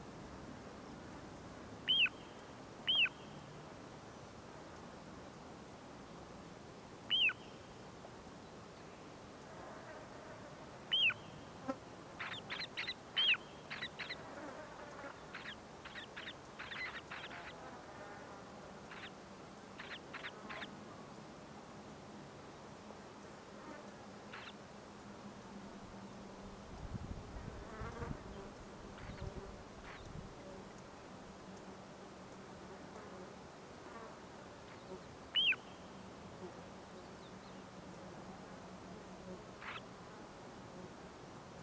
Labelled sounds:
Little Ringed Plover (Charadrius dubius)
- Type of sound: call